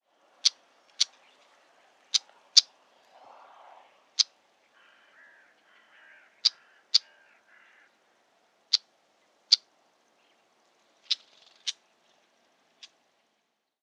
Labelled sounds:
Red-backed Shrike (Lanius collurio)
- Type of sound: alarm call
- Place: Kåddis, Umeå, Västerbottens län, Sweden
- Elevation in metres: 60
- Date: 2022-07-31 07:00